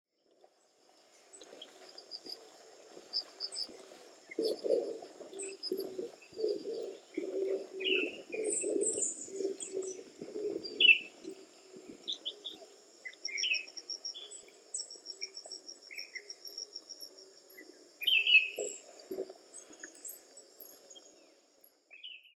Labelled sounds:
Oriental Turtle Dove (Streptopelia orientalis)
- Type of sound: song
- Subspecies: orientalis
- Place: Tianzhu Mountain Forest Park, Xiamen, Fujian, China
- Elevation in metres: 60
- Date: 2020-07-31 10:30